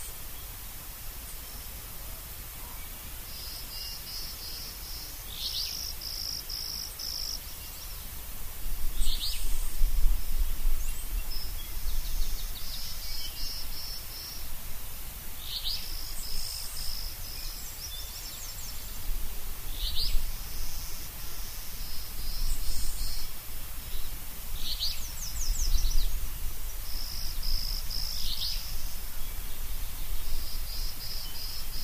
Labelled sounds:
Alder Flycatcher (Empidonax alnorum)
- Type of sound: song